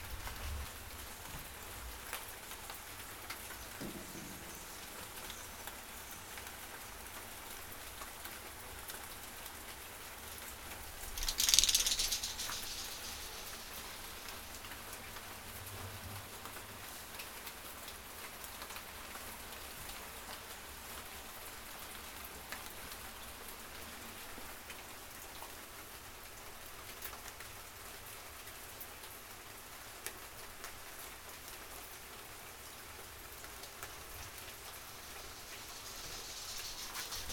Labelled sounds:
Ameline Swiftlet (Aerodramus amelis)
- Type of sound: masl approx echo location
- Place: Dinigat Island, Philippines
- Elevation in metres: 5
- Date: 2018-05-25 12:00
- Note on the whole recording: Medium size dark swift -bluish-black back no white rump. Echo locating on exiting a cave